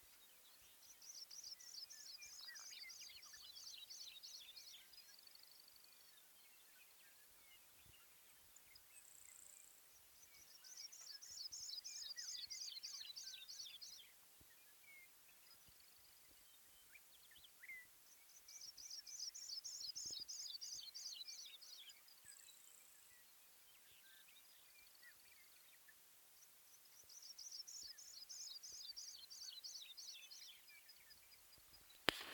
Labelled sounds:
Sprague's Pipit (Anthus spragueii)
- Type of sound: song